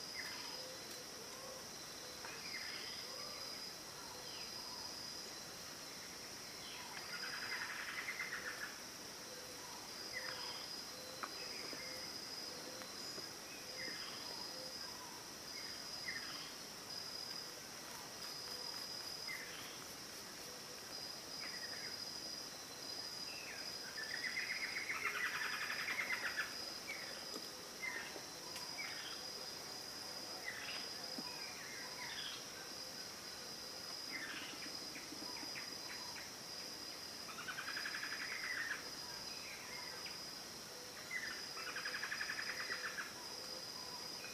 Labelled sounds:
Large-billed Antwren (Herpsilochmus longirostris)
- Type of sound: call, song, bater de asas
- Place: Fazenda São Miguel, Itajá, Goiás, Brazil
- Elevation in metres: 550
- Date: 2024-01-18 6:34